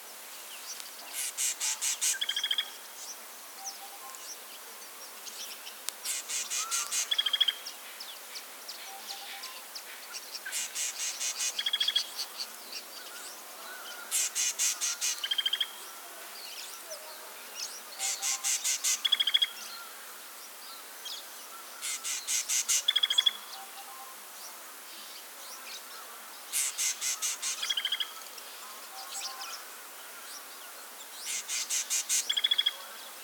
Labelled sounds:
Rattling Cisticola (Cisticola chiniana)
- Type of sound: song
- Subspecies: humilis
- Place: Sopa Resort, Lake Naivasha, Nakuru County, Kenya
- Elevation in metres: 1900
- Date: 2024-02-21 16:00